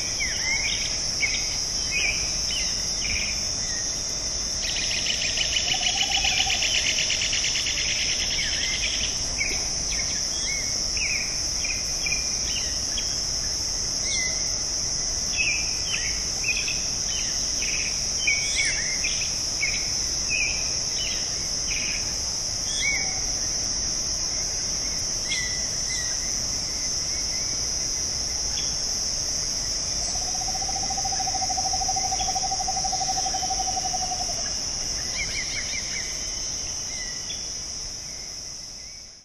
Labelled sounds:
Creamy-bellied Thrush (Turdus amaurochalinus)
- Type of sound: song